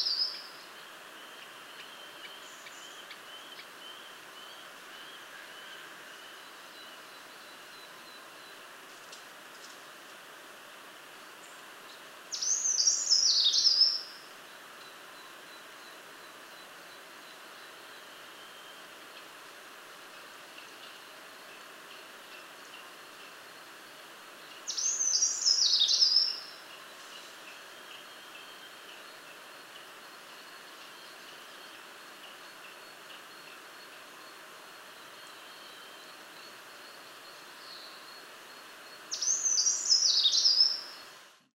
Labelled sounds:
Scaly-breasted Cupwing (Pnoepyga albiventer)
- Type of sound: song